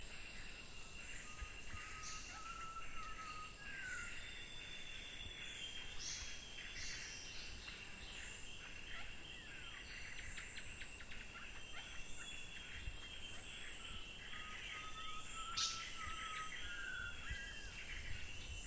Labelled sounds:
Red-tailed Bristlebill (Bleda syndactylus)
- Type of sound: song
- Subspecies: syndactylus
- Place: Parc National de la Forêt de Taï, Ivory Coast
- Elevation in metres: 130
- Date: 2014-06-09 10:00